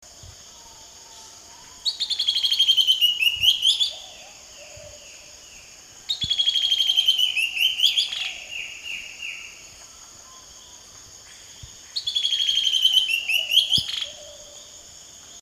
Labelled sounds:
Black-tailed Leaftosser (Sclerurus caudacutus)
- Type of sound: song
- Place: route Paul Isnard, Saint-Laurent-du-Maroni, French Guiana
- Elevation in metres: 30
- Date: 2008-04-15 08:40